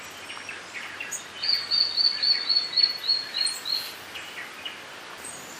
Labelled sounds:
Rough-legged Tyrannulet (Phyllomyias burmeisteri)
- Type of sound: song
- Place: Tremembé, São Paulo, Brazil
- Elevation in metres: 700
- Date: 2021-09-22 14:55